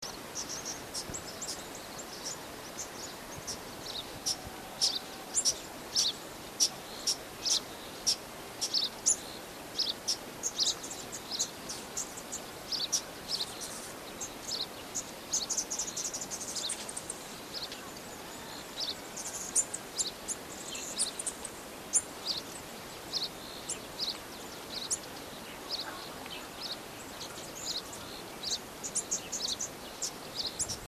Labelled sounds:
Black-winged Red Bishop (Euplectes hordeaceus)
- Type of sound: song
- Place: Mansa Town, Capital of Luapula Province, Zambia
- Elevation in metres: 1210
- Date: 2012-03-23
- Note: Flock of 7 birds, with one territorial male. Breeding in tall grass, next to road in urban setting. End of rainy season